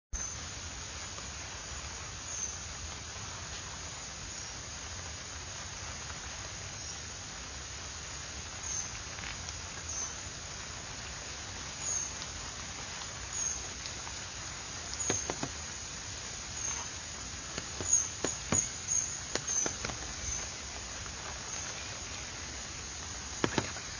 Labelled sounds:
Oriental Dwarf Kingfisher (Ceyx erithaca)
- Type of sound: call
- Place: Sanjay Gandhi National Park (near Mumbai), Mumbai Suburban, Maharashtra, India
- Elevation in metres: 50
- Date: 2016-06-25 17:50